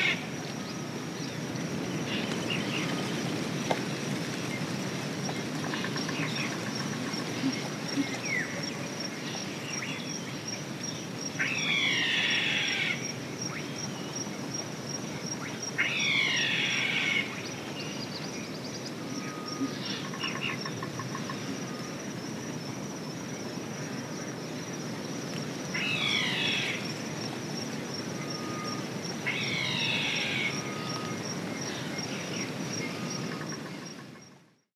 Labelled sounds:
Black-headed Oriole (Oriolus larvatus)
- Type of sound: call